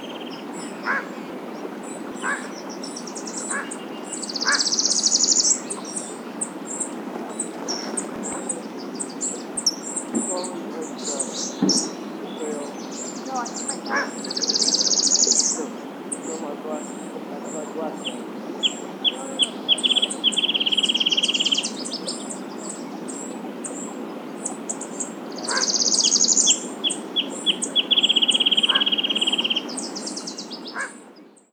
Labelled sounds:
Northern Parula (Setophaga americana)
- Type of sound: song